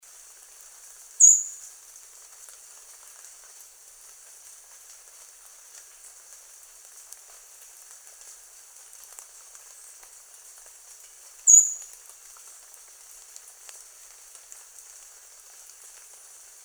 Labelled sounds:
Yellowish Flycatcher (Empidonax flavescens)
- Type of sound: call
- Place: Costa Rica Monte Verde Cloud Forest Reserve, Costa Rica
- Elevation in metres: 1700
- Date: 2013-05-30 10:41